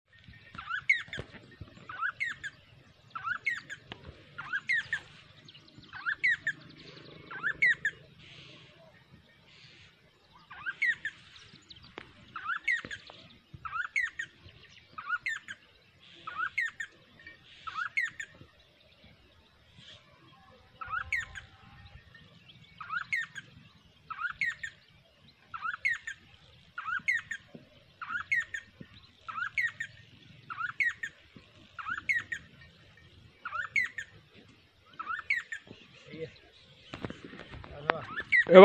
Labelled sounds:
D'Arnaud's Barbet (Trachyphonus darnaudii)
- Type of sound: song
- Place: Mandegee farm, oloitoktok, Kenya
- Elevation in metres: 1500
- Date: 2020-11-11 9:41